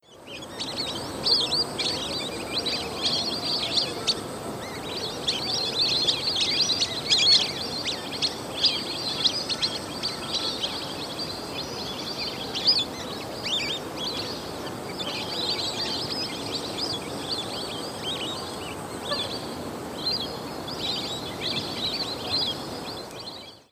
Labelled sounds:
Lesser Whistling Duck (Dendrocygna javanica)
- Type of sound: call, flight call
- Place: Satthwadaw, Yangon Region, Myanmar
- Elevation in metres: 30
- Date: 2019-01-26 09:30